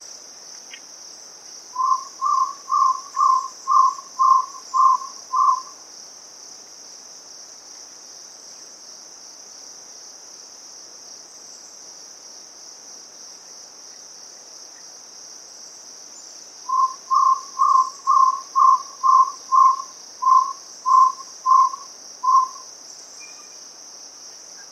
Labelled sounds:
Chestnut-backed Owlet (Glaucidium castanotum)
- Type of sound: song
- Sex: male
- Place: Kitulgala, Kegalle, Sabaragamuwa Province, Sri Lanka
- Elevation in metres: 80
- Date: 2015-02-03 13:00